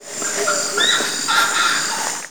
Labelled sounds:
Chinese Francolin (Francolinus pintadeanus)
- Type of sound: call
- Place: near Kalau (FL), Myanmar
- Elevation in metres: 1400
- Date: 2013-08-03 09:00